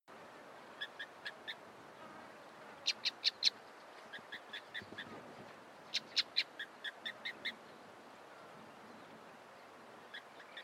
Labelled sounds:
African Reed Warbler (Acrocephalus baeticatus)
- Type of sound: song
- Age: adult
- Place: Emthanjeni Local Municipality, Bo-Karoo, Northern Cape, South Africa
- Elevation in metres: 1300
- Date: 2020-10-16 09:00
- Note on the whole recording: Bird heard calling from a large bush about 40 m from a thick reedbed in the early morning